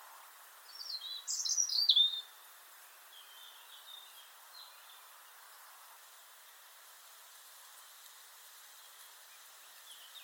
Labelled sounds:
European Robin (Erithacus rubecula)
- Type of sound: song